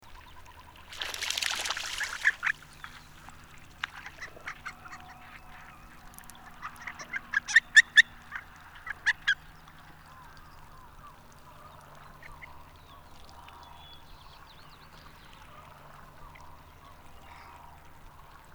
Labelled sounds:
Harlequin Duck (Histrionicus histrionicus)
- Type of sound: call
- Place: Cattle Point, San Juan Island, San Juan Co., Washington, United States
- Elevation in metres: 0
- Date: 2011-04-22 12:10
- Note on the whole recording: calls from a group of five birds. The calls near the beginning of the cut are from when two males interacted as one clambered onto the rock where the other was perched. Later in the cut (around 1m 10s) calls from both sexes are audible; the calls from the females are the lower and harsher ones